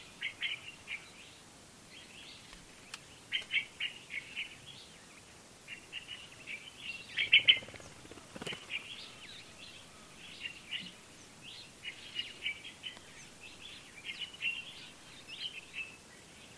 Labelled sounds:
Cape Bulbul (Pycnonotus capensis)
- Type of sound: call